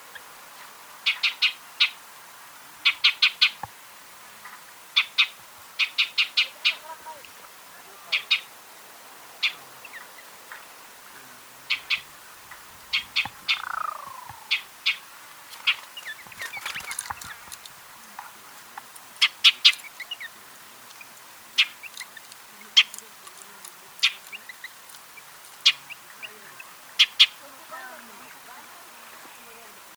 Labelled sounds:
Shining Sunbird (Cinnyris habessinicus)
- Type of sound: call